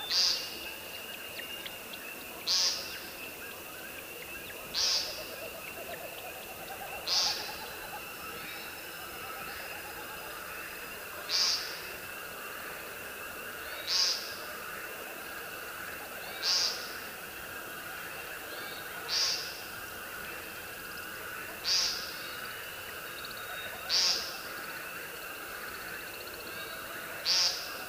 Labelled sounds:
American Woodcock (Scolopax minor)